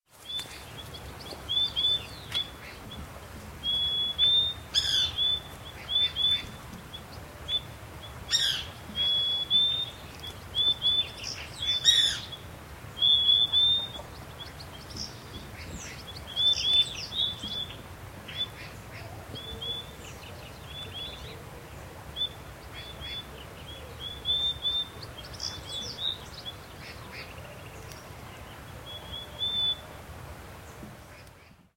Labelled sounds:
Purple-throated Euphonia (Euphonia chlorotica)
- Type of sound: song
- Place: Eldorado, Mato Grosso do Sul state, Brazil
- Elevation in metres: 340
- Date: 2012-07-13 07:33